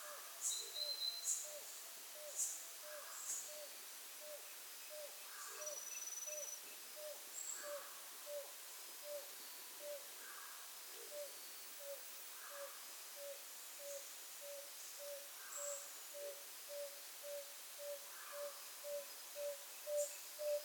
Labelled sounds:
Tawny-bellied Screech Owl (Megascops watsonii)
- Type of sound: song